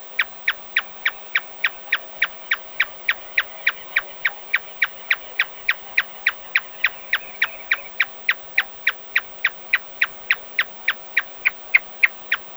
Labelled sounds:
Marsh Tapaculo (Scytalopus iraiensis)
- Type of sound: song